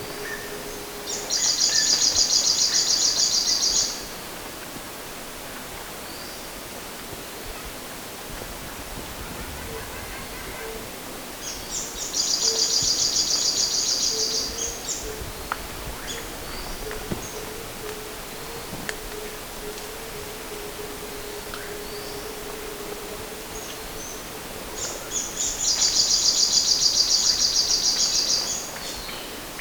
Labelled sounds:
Chapin's Apalis (Apalis chapini)
- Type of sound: song